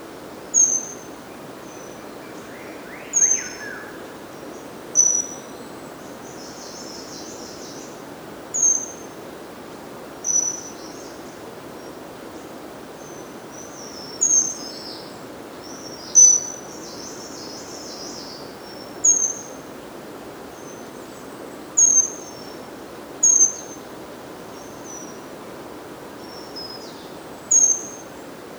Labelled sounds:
Pygmy Cupwing (Pnoepyga pusilla)
- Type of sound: song